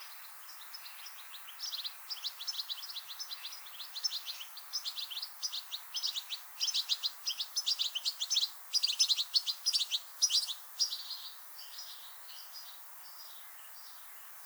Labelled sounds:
European Goldfinch (Carduelis carduelis)
- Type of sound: call
- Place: Ida Gerhard, Netherlands
- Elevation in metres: 10
- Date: 2023-08-30 06:57